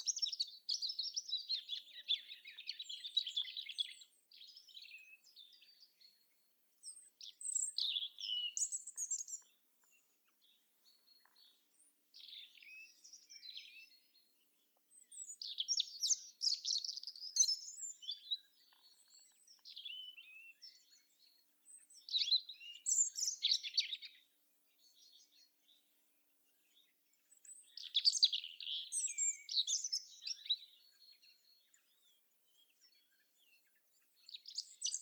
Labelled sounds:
European Robin (Erithacus rubecula)
- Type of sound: song